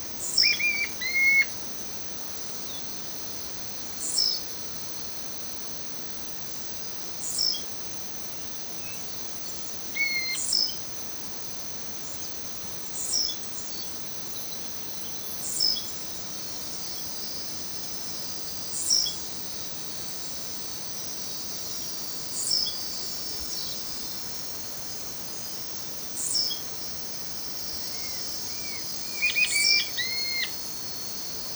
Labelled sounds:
Narrow-billed Woodcreeper (Lepidocolaptes angustirostris)
- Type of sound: call
- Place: Estrada Cruzeiro-Brejal km 10, Petrópolis, Rio de Janeiro, Brazil
- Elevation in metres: 950
- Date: 2023-01-29 10:25